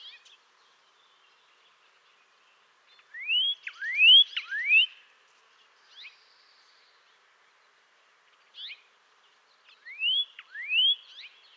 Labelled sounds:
Pyrrhuloxia (Cardinalis sinuatus)
- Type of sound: song